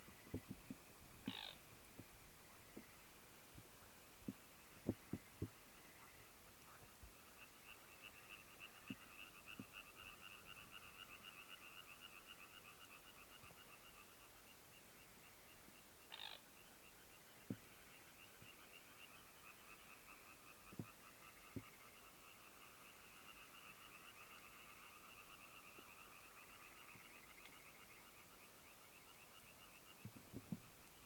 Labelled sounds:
Baillon's Crake (Zapornia pusilla)
- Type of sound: call
- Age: adult
- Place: Arrondissement d'Abbeville (near Ponthoile), Somme, Hauts-de-France, France
- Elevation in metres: 0
- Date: 2021-06-06 23:38